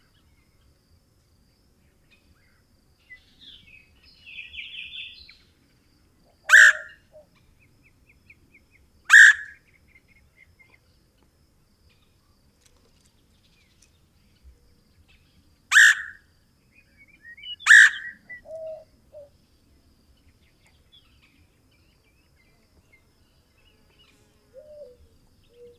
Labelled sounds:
Red-headed Woodpecker (Melanerpes erythrocephalus)